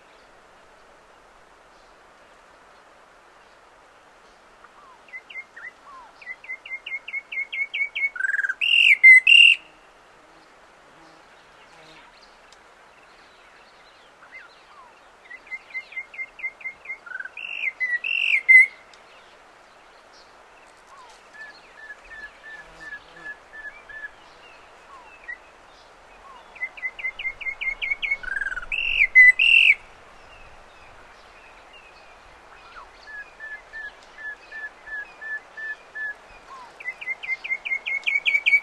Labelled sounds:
White-browed Robin-Chat (Cossypha heuglini)
- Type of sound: song